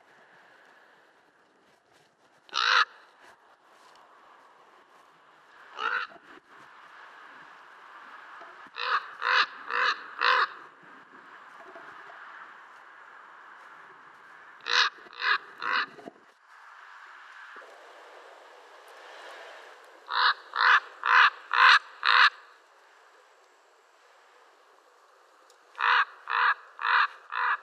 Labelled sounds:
Northern Raven (Corvus corax)